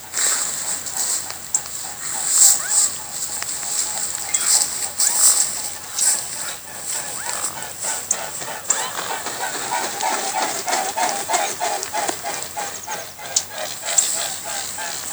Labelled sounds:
Mute Swan (Cygnus olor)
- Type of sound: flight call
- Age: adult
- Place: Schalkwijk, Houten, Utrecht, Netherlands
- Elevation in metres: 0
- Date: 2017-11-06 14:30
- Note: Two flying over